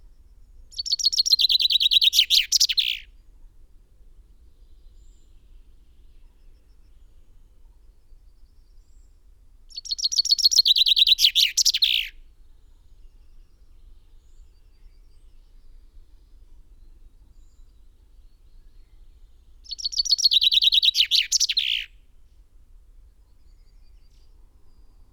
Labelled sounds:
Common Chaffinch (Fringilla coelebs)
- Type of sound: song